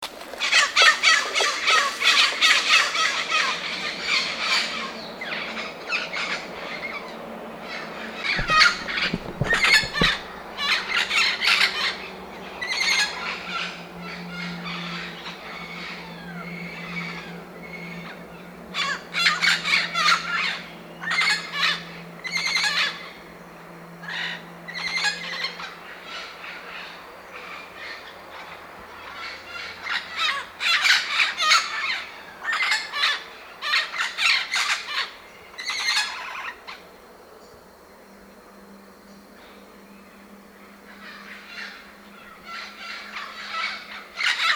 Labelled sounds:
Vinaceous-breasted Amazon (Amazona vinacea)
- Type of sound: call
- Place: Monte Alegre, Telêmaco Borba, Paraná, Brazil
- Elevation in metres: 850
- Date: 2016-08-16 17:00
- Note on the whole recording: FCF1976 - Fonoteca Casa da Floresta